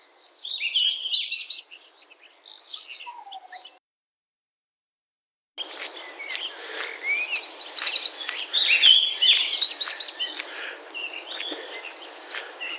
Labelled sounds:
Black Redstart (Phoenicurus ochruros)
- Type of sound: song